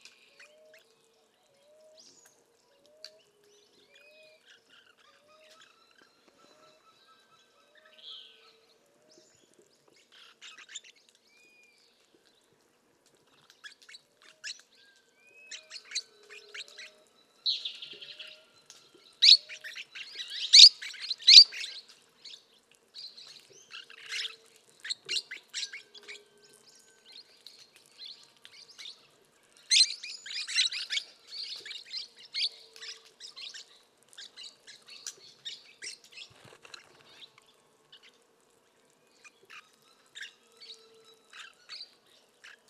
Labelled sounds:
Mexican Parrotlet (Forpus cyanopygius)
- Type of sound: call